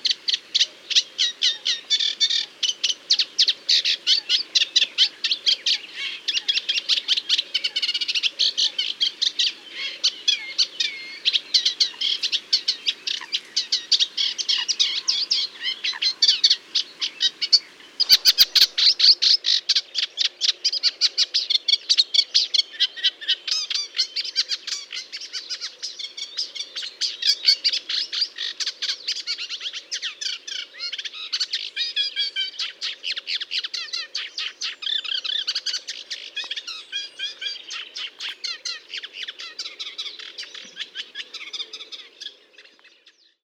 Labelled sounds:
Eurasian Reed Warbler (Acrocephalus scirpaceus)
- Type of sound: song